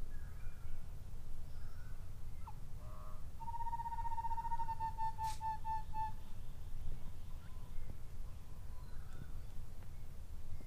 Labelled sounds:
Rufous-and-white Wren (Thryophilus rufalbus)
- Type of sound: song